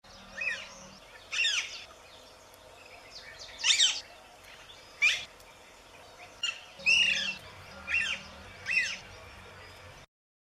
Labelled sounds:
Alexandrine Parakeet (Psittacula eupatria)
- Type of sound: call
- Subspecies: nipalensis
- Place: Mahendri Forest Range, Amravati, Maharashtra, India
- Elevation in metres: 380
- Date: 2013-01-26 11:00
- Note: Flock of three birds, feeding on ficus. Individuals were calling, responding to each other